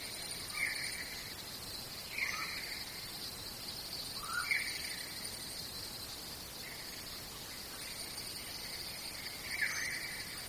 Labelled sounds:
Whitehead's Trogon (Harpactes whiteheadi)
- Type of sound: call
- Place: Bakalalan, Sarawak, Borneo, Malaysia
- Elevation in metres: 1100
- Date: 2015-04-04 09:30